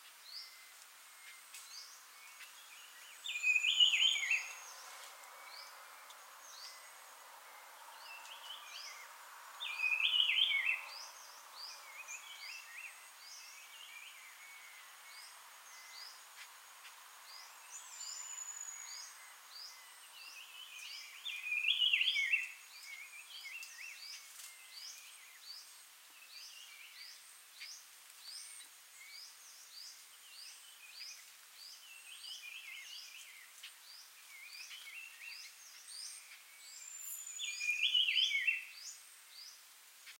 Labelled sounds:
Brown-cheeked Fulvetta (Alcippe poioicephala)
- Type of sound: song